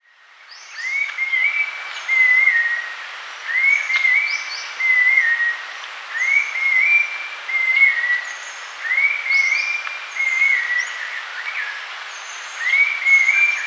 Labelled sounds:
Falcated Wren-Babbler (Ptilocichla falcata)
- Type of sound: song
- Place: ZigZag Road, near Puerto Princesa, Palawan, MIMAROPA, Philippines
- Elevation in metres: 90
- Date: 2024-03-21 08:03